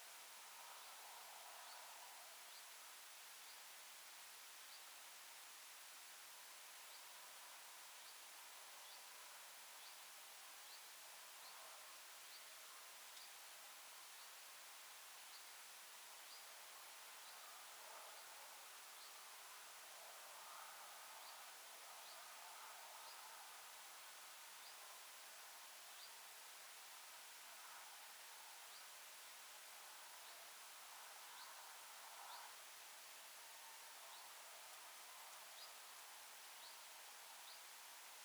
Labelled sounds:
Common Chiffchaff (Phylloscopus collybita)
- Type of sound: alarm call